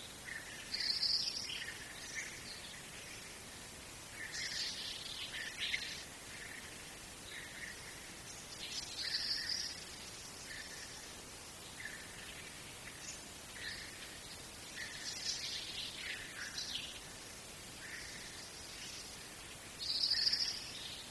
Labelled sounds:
White-bellied Erpornis (Erpornis zantholeuca)